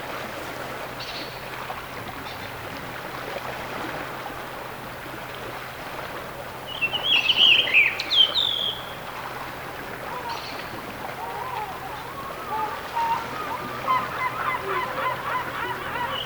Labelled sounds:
Blue Rock Thrush (Monticola solitarius)